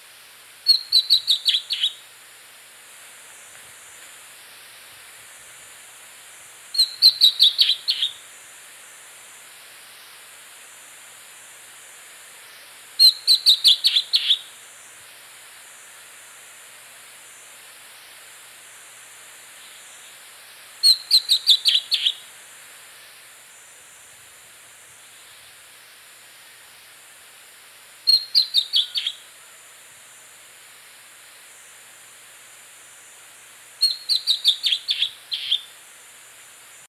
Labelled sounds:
Bertoni's Antbird (Drymophila rubricollis)